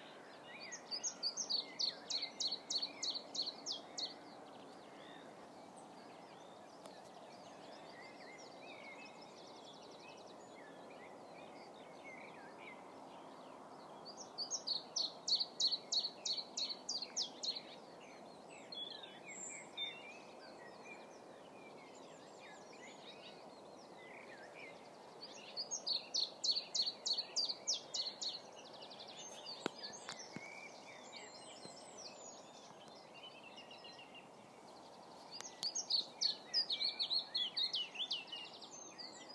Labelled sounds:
Willow Warbler (Phylloscopus trochilus)